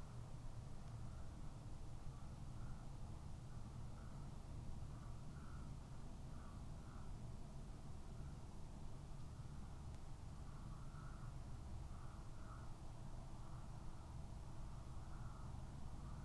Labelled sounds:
Tawny Owl (Strix aluco)
- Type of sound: call